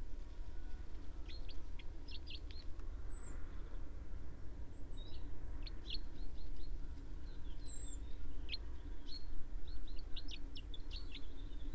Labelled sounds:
Common Chaffinch (Fringilla coelebs)